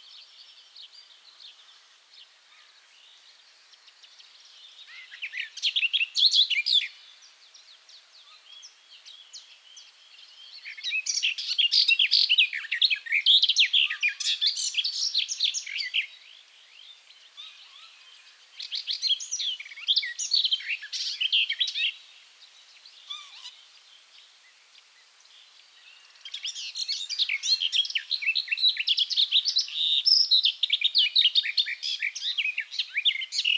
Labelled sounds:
Garden Warbler (Sylvia borin)
- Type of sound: song